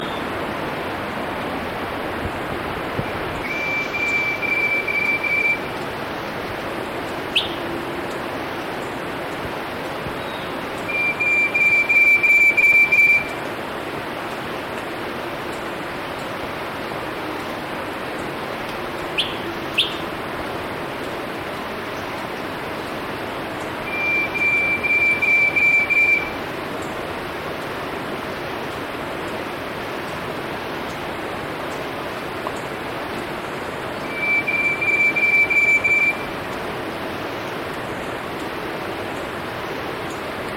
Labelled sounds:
Slaty Robin (Peneothello cyanus)
- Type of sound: song
- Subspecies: atricapilla
- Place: Tembagapura, Freeport, Papua, Indonesia
- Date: 2002-04-16 06:50